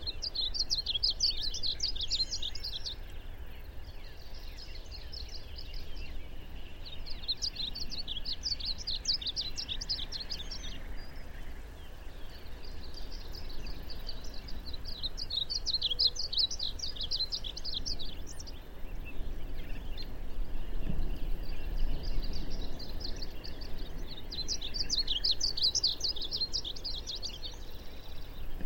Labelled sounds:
Varied Bunting (Passerina versicolor)
- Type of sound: song